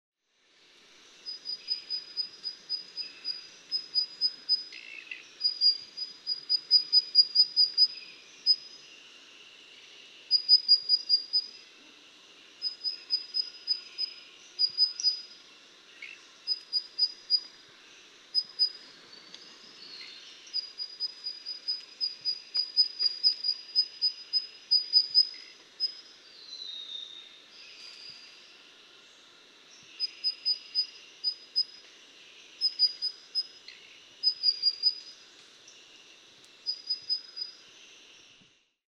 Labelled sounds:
Sharpe's Akalat (Sheppardia sharpei)